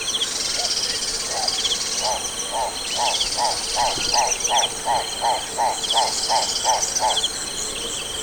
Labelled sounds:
Fischer's Turaco (Tauraco fischeri)
- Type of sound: song
- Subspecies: zanzibaricus
- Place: Unguja Ukuu (western part of Jozani NP_rarely visited_includes birds from just outside the forest), Tanzania
- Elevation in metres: 35
- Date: 2021-01-29 13:22